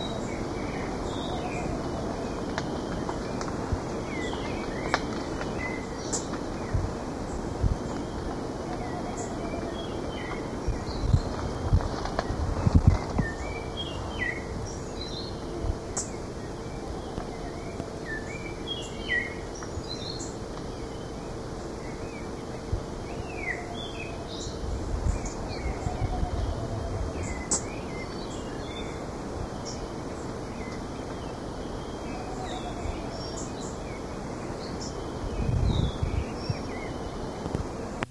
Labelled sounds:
White-throated Screech Owl (Megascops albogularis)
- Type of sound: song